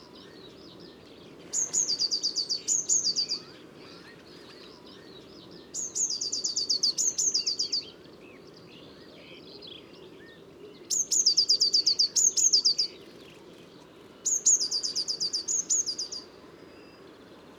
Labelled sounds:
Eurasian Blue Tit (Cyanistes caeruleus)
- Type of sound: song
- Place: Penderi, Valles pagasts, Latvia
- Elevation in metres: 40
- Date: 2007-03-18 07:48
- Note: First bird of two. The other one XC698361